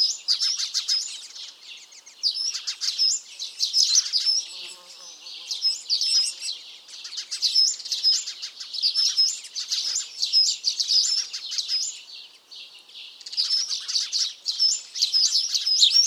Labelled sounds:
Spanish Sparrow (Passer hispaniolensis)